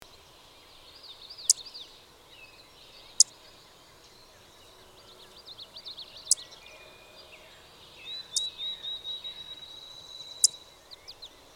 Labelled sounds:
Field Sparrow (Spizella pusilla)
- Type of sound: call
- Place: Murphy-Hanrehan Park Reserve, Dakota, Minnesota, United States
- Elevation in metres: 300
- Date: 2014-05-25 08:30
- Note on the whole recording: Calling while perched in low scrub in prairie. Recorded with parabolic reflector and Sony PCM-M10